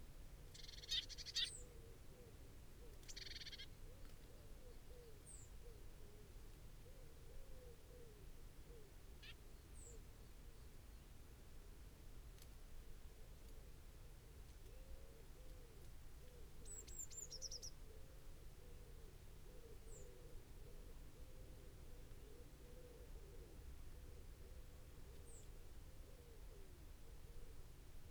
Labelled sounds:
Eurasian Blue Tit (Cyanistes caeruleus)
- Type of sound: call